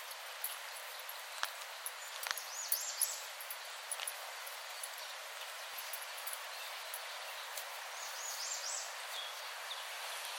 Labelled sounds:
American Redstart (Setophaga ruticilla)
- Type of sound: song
- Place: Vienna (near North Bay), Oneida County, New York, United States
- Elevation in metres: 130
- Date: 2019-06-24 15:00
- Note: Bird singing continuously from deciduous trees along stream. I was able to eventually track this bird down and determined that it was an immature male Near-DC content filtered, then audio amplified